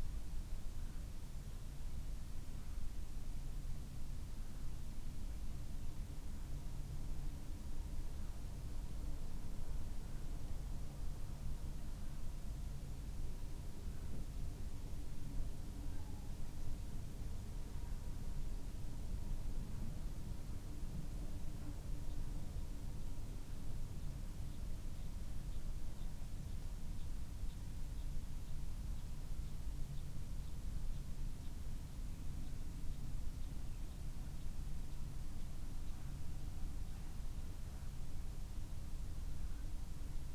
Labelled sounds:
Tawny Owl (Strix aluco)
- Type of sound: call